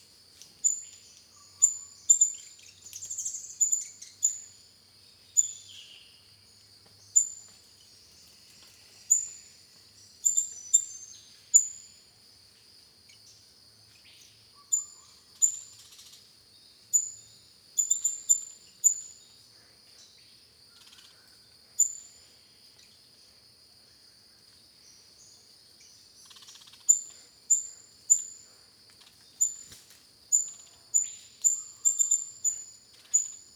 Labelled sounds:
Rufous Fantail (Rhipidura rufifrons)
- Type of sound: call